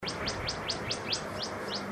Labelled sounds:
Tit-like Dacnis (Xenodacnis parina)
- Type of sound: song
- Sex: male
- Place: Azuay, Ecuador
- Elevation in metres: 4000
- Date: 2014-10-29 09:00